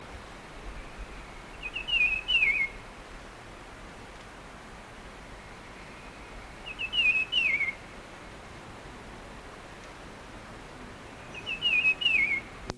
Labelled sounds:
Spectacled Barwing (Actinodura ramsayi)
- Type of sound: song
- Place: Tonkin; Fansipan Mts., near Sapa, O Qui Ho, Vietnam
- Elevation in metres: 2500
- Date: 1997-10-23